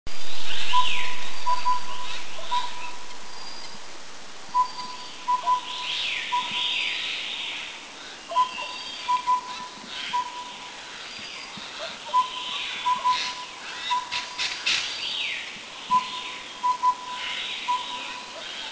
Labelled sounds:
Collared Owlet (Taenioptynx brodiei)
- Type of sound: song
- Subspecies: pardalotum
- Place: Bedongyueshan, Taiwan
- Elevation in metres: 1700
- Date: 2009-04-10 08:30